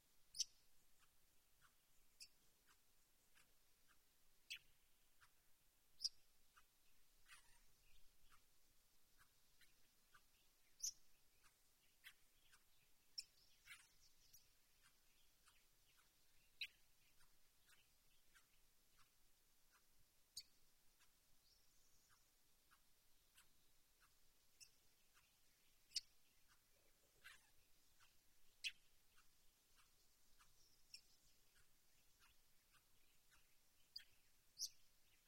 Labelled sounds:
Blue Mockingbird (Melanotis caerulescens)
- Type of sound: song
- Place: Mx, Distrito Federal, Lomas de Bezares, Calle Colina, Mexico
- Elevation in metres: 2400
- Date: 2015-06-07 10:30
- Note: record with wildtronic mono amplified, tipical blue mocker song with mimicry of call of Black-headed Grosbeak